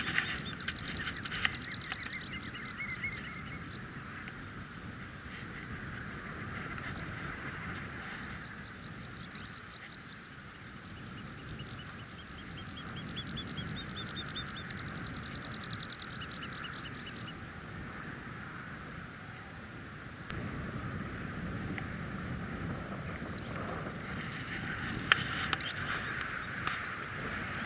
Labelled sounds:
European Rock Pipit (Anthus petrosus)
- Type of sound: flight call, song
- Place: Ballycotton, County Cork, Ireland
- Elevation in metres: 0
- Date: 2018-03-28 13:00
- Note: Possible plastic song, not quite as loud as usually heard but, on the other hand, seemed very developed structurally. Given by a single bird repeatedly on the ground. Calls not necessarily made by the same individual. Some filtering of lower frequencies to minimise wind disturbance, and also edited out a silent interlude between the second song strophe and the flight calls